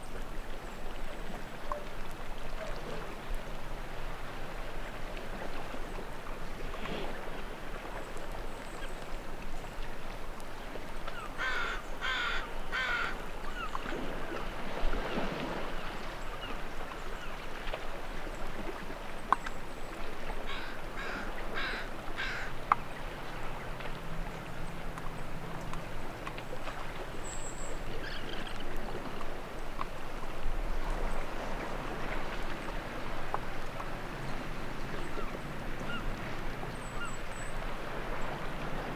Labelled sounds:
Black Turnstone (Arenaria melanocephala)
- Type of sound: call